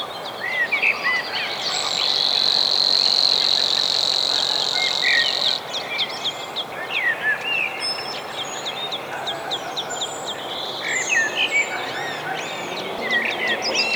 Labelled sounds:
Savi's Warbler (Locustella luscinioides)
- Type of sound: song